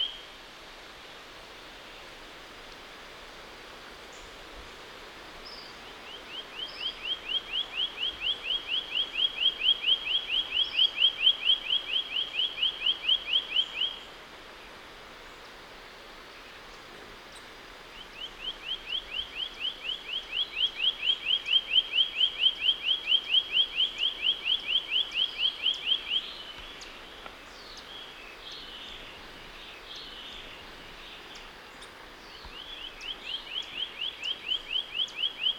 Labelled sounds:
Grey-chested Greenlet (Hylophilus semicinereus)
- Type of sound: song